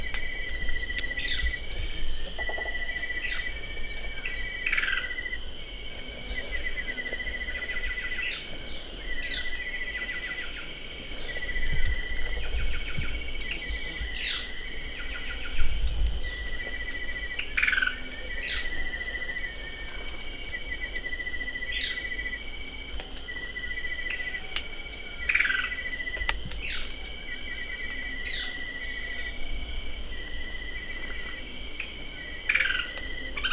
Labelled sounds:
Rusty-fronted Tody-Flycatcher (Poecilotriccus latirostris)
- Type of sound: call, song
- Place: Mitú, Vaupes, Colombia
- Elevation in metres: 170
- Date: 2024-01-25 09:00